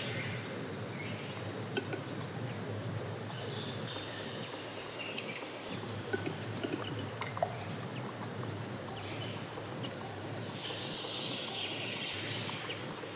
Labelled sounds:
Western Capercaillie (Tetrao urogallus)
- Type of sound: song